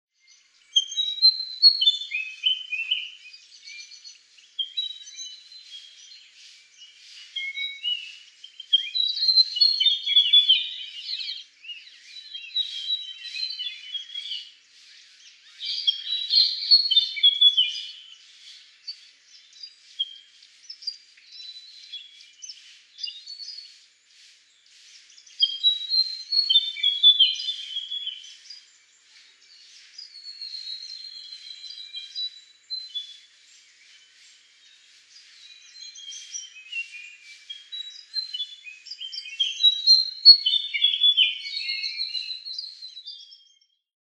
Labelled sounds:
White-browed Fantail (Rhipidura aureola)
- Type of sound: song
- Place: Udawalawa area, Sri Lanka
- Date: 2016-03-29 7:00